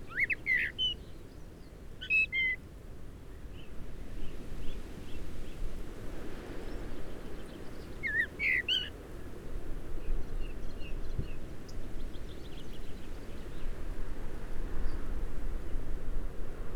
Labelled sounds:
Common Blackbird (Turdus merula)
- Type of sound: song